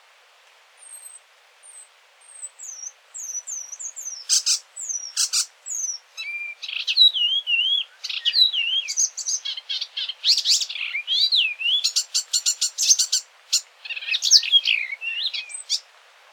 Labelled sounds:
Icterine Warbler (Hippolais icterina)
- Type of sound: song